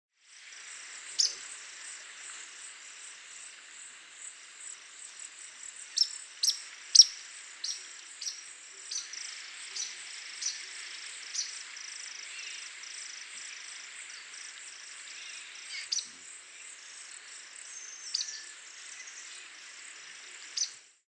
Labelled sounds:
Pied Kingfisher (Ceryle rudis)
- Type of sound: call
- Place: Popa Falls, Namibia
- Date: 2016-11-17 17:00